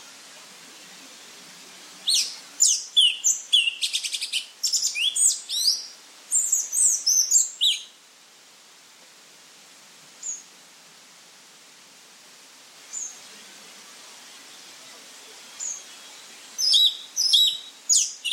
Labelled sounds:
Yellow-legged Thrush (Turdus flavipes)
- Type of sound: song
- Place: Estrada da Graciosa, Paraná state, Brazil
- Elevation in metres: 850
- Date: 2021-01-04 16:00